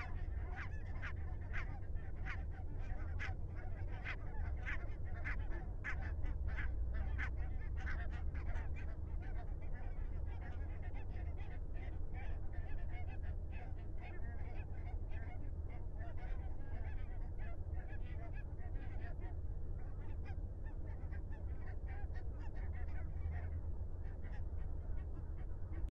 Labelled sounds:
Barnacle Goose (Branta leucopsis)
- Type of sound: call